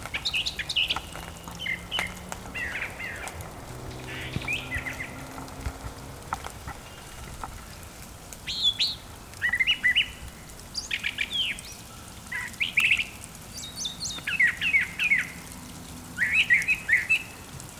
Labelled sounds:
Brown Thrasher (Toxostoma rufum)
- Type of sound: song